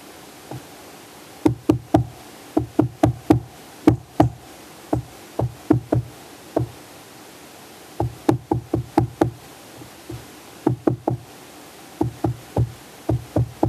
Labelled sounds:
Black Woodpecker (Dryocopus martius)
- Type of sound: drumming